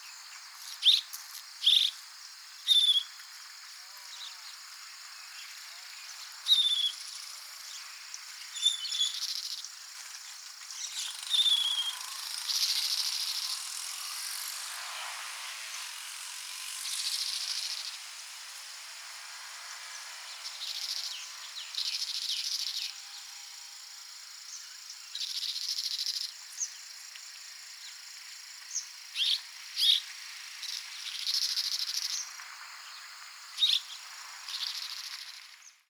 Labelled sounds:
Striated Swallow (Cecropis striolata)